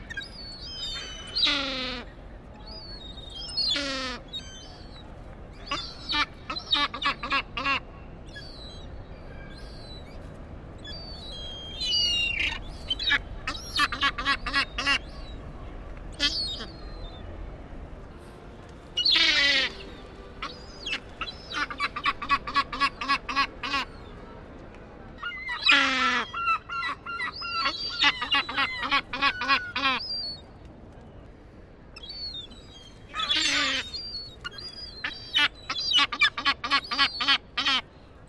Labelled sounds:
Caspian Gull (Larus cachinnans)
- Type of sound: call
- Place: Hamburg, Hamburg, Germany
- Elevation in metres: 0
- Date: 2019-11-09 16:00
- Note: sitting 1st cy